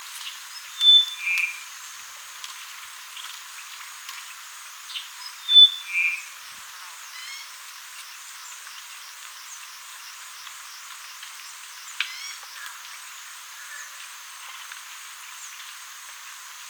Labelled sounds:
Brown-throated Wattle-eye (Platysteira cyanea)
- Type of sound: song
- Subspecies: cyanea
- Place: Bouna, Savanes, Ivory Coast
- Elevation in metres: 200
- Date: 2018-01-24 07:30